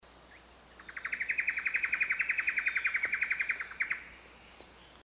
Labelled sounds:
Lewin's Honeyeater (Meliphaga lewinii)
- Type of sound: song
- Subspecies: amphochlora
- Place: Queensland: Cape York Peninsula: Daintree NP, Australia
- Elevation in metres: 100
- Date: 1999-07-30 09:15
- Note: Ref.:35:47-35:52